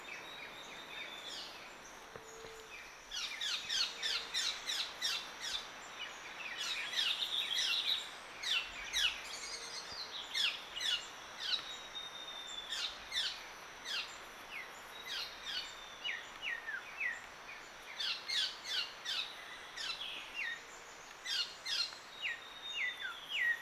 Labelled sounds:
Olive Tanager (Chlorothraupis frenata)
- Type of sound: song, subsong
- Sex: female, male
- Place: Old rd Cochabamba - V. Tunari, Camp 5; Carrasco NP, Cochabamba, Bolivia
- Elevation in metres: 950
- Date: 2021-12-15 09:07